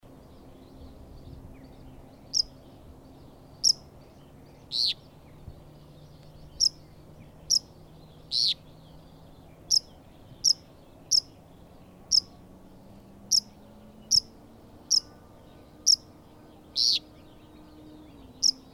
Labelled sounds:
Corn Bunting (Emberiza calandra)
- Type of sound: alarm call, call
- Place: Timoneda d'Alfés, Lleida, Catalonia, Spain
- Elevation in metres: 200
- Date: 2009-05-17 08:29